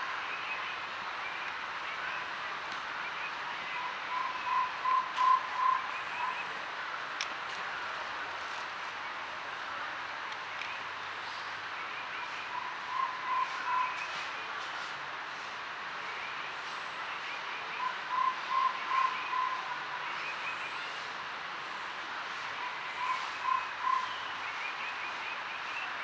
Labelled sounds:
Chestnut-backed Owlet (Glaucidium castanotum)
- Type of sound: song